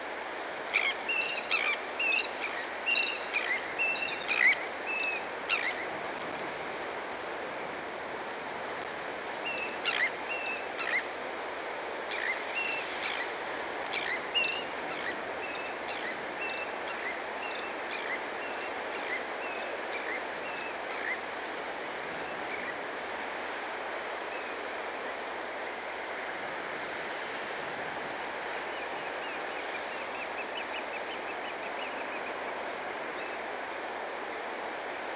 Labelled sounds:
Sandwich Tern (Thalasseus sandvicensis)
- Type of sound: nocturnal flight call
- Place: Île-de-Sein, Finistère, Bretagne, France
- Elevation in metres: 0
- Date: 2019-10-06 01:00